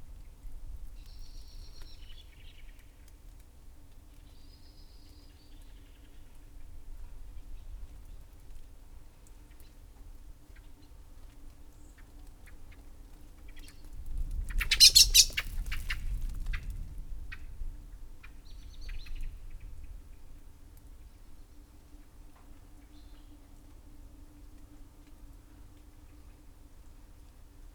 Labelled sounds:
Common Blackbird (Turdus merula)